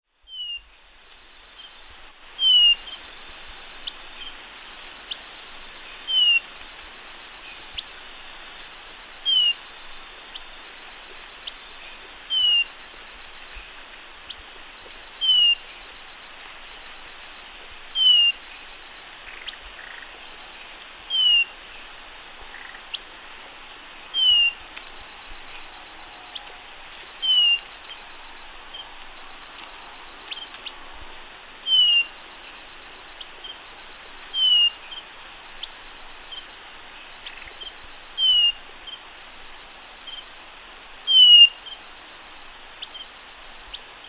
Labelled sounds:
Blue-naped Chlorophonia (Chlorophonia cyanea)
- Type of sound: call, song
- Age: adult
- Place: Dores do Rio Preto, Espírito Santo, Brazil
- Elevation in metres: 950
- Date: 2020-07-26 10:30